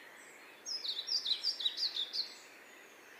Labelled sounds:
European Pied Flycatcher (Ficedula hypoleuca)
- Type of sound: song
- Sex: male
- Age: adult
- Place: Henningsdorfer Wiesen, Oberhavel (near Hennigsdorf), Brandenburg, Germany
- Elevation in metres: 30
- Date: 2022-05-15 07:00